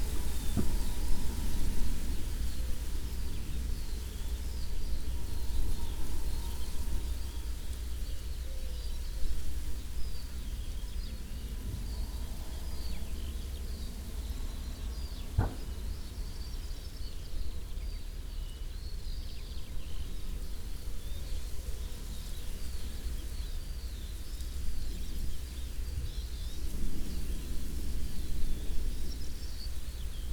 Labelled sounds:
Corn Bunting (Emberiza calandra)
- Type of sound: song